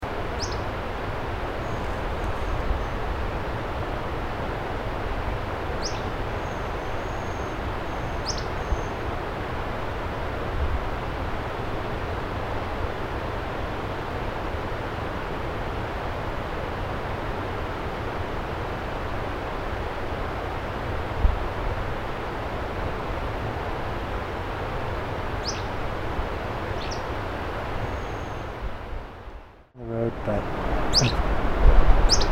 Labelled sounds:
Hammond's Flycatcher (Empidonax hammondii)
- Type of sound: song
- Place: Nature Conservancy South Fork Preserve, San Miguel County, Colorado, United States
- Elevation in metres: 2500
- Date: 2014-05-29 15:35